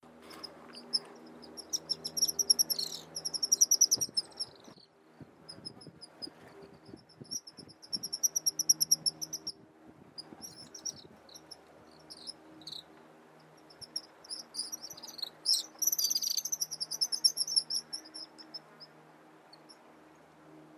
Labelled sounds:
Little Swift (Apus affinis)
- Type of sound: call
- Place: Aberdeen Plain, Western District, Eastern Cape, South Africa
- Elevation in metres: 900
- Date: 2018-10-19 10:00
- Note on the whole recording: A flock of these Little Swifts flying around a building where they were nesting in the Karoo in Spring